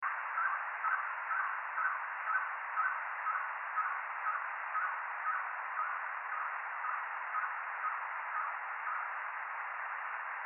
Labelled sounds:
Chestnut Wood Quail (Odontophorus hyperythrus)
- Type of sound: call
- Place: Colombia, Tolima, Ibague, Ambala parte alta, Bosque andino
- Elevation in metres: 2350
- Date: 2007-08-27 6:36